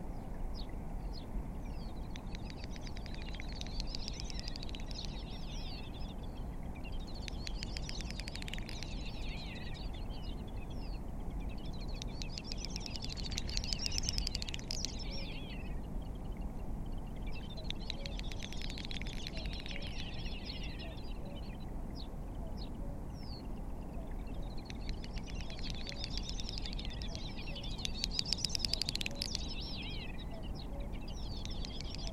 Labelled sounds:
Great Snipe (Gallinago media)